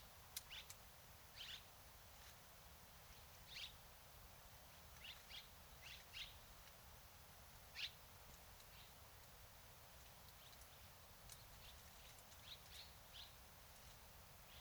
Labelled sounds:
Red-rumped Swallow (Cecropis daurica)
- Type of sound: flight call